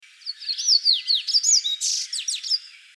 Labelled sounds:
Variable Seedeater (Sporophila corvina)
- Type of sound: display song
- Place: Gamboa, Colon province, Panama
- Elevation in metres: 80
- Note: early nesting season